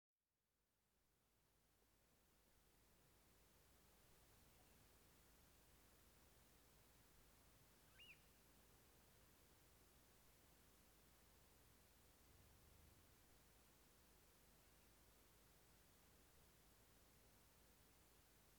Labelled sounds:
Eurasian Oystercatcher (Haematopus ostralegus)
- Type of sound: nocturnal flight call
- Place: Rùm, Highland Council, Scotland, United Kingdom
- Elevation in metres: 10
- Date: 2022-04-15 00:14